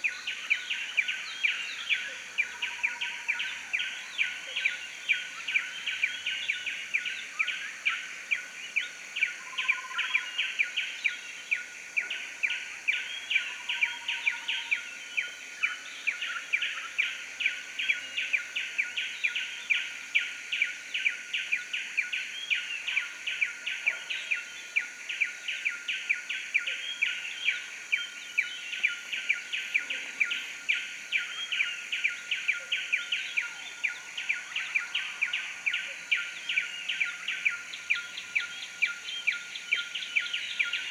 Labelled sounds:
Pin-striped Tit-Babbler (Mixornis gularis)
- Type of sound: song